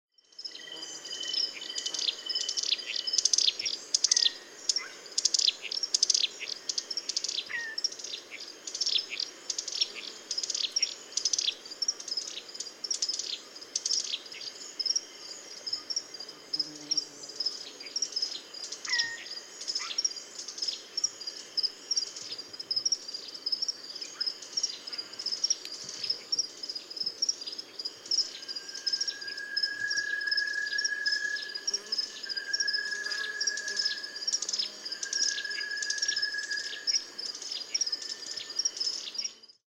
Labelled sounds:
White-crested Helmetshrike (Prionops plumatus)
- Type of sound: call
- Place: Lukusuzi NP, Eastern province, Zambia
- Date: 2017-12-08 08:00